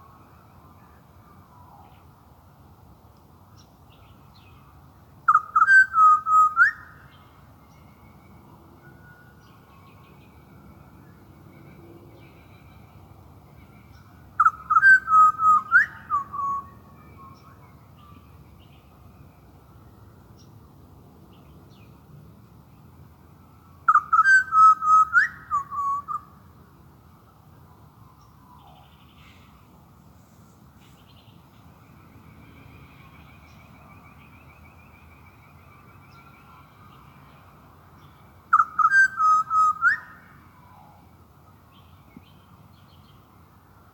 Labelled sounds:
Pied Butcherbird (Cracticus nigrogularis)